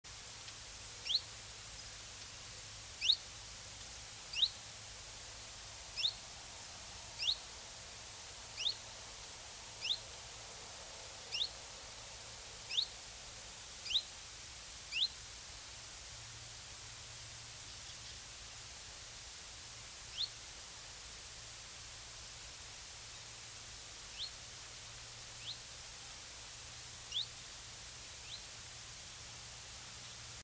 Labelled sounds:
Common Chiffchaff (Phylloscopus collybita)
- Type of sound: call
- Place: arroyo algarbe, hinojos, huelva, andalucía, Spain
- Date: 2016-02-17
- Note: Grabado en un arroyo con un hilo de agua corriente, tupido de zarzas y con algunos álamos dispersos dentro de la maleza. Hace de linde entre un trigal y un olivar